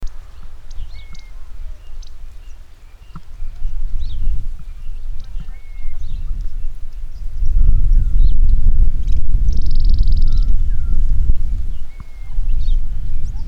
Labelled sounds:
Landana Firefinch (Lagonosticta landanae)
- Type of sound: call
- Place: River Valley - Morro de Moco (ANGOLA BIRDING ROUTE), Angola
- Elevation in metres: 1700
- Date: 2021-08-29 10:30